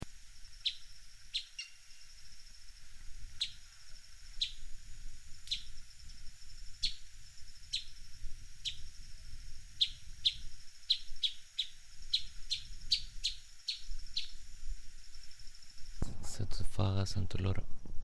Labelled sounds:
Mangrove Warbler (Setophaga petechia)
- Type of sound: call
- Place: Usulután, El Salvador
- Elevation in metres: 0
- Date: 2016-07-09 14:00